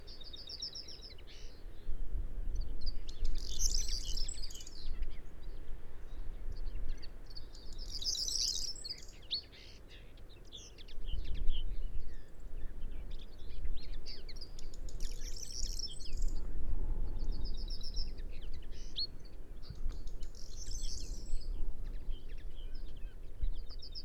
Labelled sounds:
Corn Bunting (Emberiza calandra)
- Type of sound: song
- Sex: male
- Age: adult
- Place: Ryedale District, (near Helperthorpe), North Yorkshire, England, United Kingdom
- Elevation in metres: 90
- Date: 2020-04-18 07:41
- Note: Corn bunting song ... dpa 4060s in parabolic to MixPre3 ... not filtered ... background noise